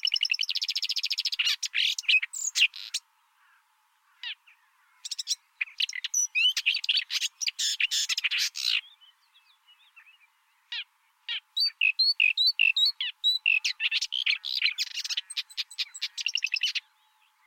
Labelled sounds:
Marsh Warbler (Acrocephalus palustris)
- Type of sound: song